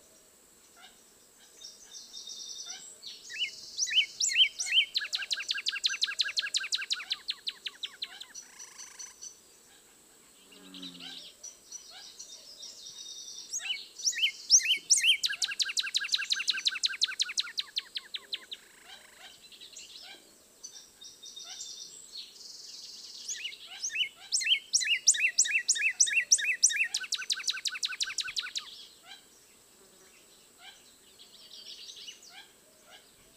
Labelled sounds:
Northern Cardinal (Cardinalis cardinalis)
- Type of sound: song